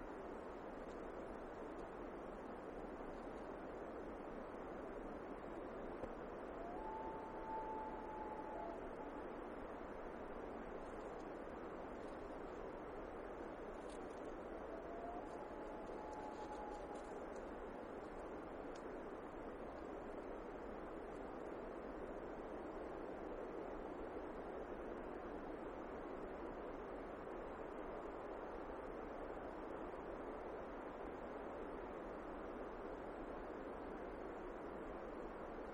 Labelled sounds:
Common Loon (Gavia immer)
- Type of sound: call